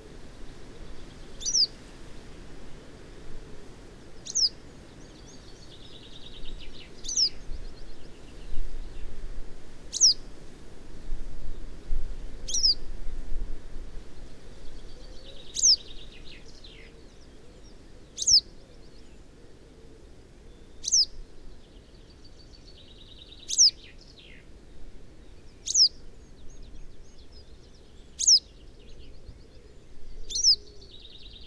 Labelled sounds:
Western Yellow Wagtail (Motacilla flava)
- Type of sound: call